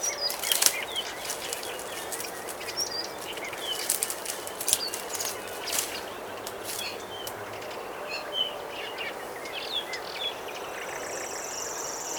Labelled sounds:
Common Grasshopper Warbler (Locustella naevia)
- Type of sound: song